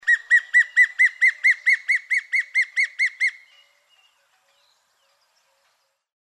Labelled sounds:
Dark Chanting Goshawk (Melierax metabates)
- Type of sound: call
- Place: Pretoriuskop area, Kruger National Park, Mpumalanga, South Africa
- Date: 2013-02-14 08:00
- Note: Incomplete call. Probably immature bird